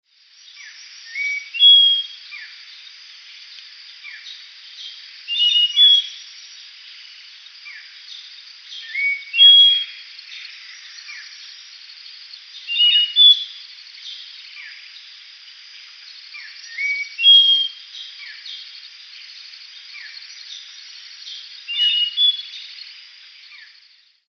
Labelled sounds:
Speckled Nightingale-Thrush (Catharus maculatus)
- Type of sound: song
- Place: Acambuco, Tartagal, Salta, Argentina
- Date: 2005-04-10